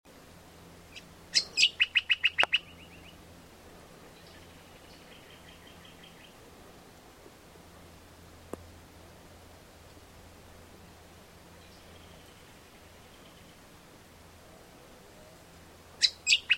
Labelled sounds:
Brown Honeyeater (Lichmera indistincta)
- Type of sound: song
- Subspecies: ocularis
- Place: Mary Farms, Queensland, Australia
- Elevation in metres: 360
- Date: 2013-06-25 14:00
- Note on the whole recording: Singing in small gums, several birds singing nearby